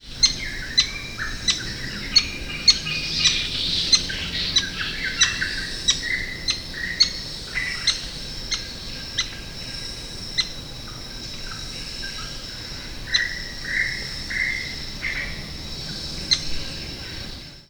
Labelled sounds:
Maroon Woodpecker (Blythipicus rubiginosus)
- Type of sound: call
- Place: Ban Nai Chong 'pylon line forest', Thailand
- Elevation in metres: 80
- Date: 1990-05-04